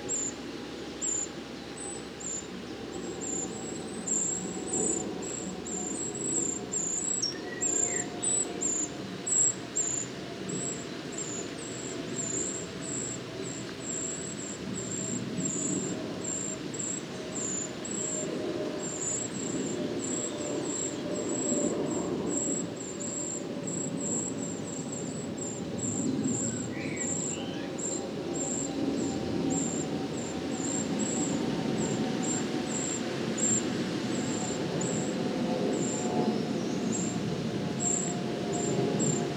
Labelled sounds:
Short-toed Treecreeper (Certhia brachydactyla)